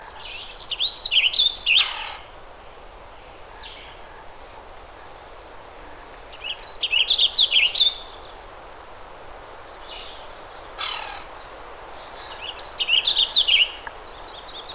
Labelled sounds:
Warbling Vireo (Vireo gilvus)
- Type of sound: song
- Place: Los Alamos area, NM, United States
- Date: 1998-06-04 07:00
- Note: ID certainty 100%. (Archiv. tape 76 side A track 31 seq. B)